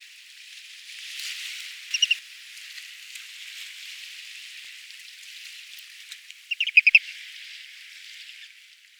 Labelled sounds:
Ruddy Turnstone (Arenaria interpres)
- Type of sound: alarm call, flight call
- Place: Viareggio, Lucca, Tuscany, Italy
- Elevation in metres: 0
- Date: 2013-10-05 14:00
- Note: 2 birds feeding on a small beach of a touristic Harbour, they calls after being flushed